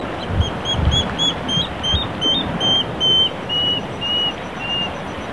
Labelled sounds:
Water Thick-knee (Burhinus vermiculatus)
- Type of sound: song
- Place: Lazy Lagoon, Ras Kutani, Tanzania
- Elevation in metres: 3
- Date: 2011-12-10 22:00